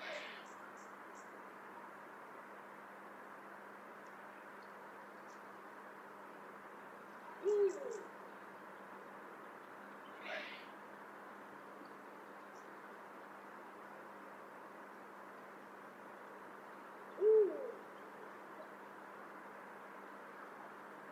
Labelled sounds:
Eurasian Eagle-Owl (Bubo bubo)